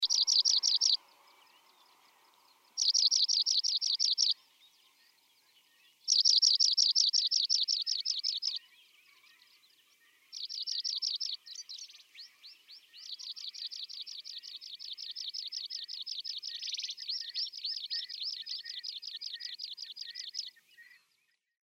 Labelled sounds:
African Pipit (Anthus cinnamomeus)